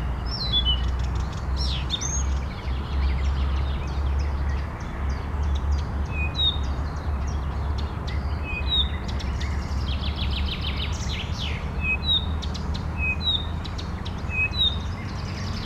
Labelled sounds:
Blyth's Reed Warbler (Acrocephalus dumetorum)
- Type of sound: song